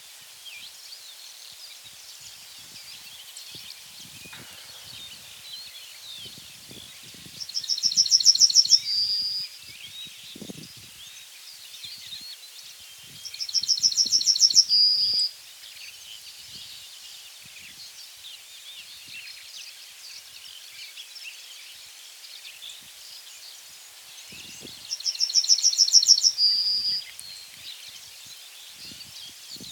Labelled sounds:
Yellowhammer (Emberiza citrinella)
- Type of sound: song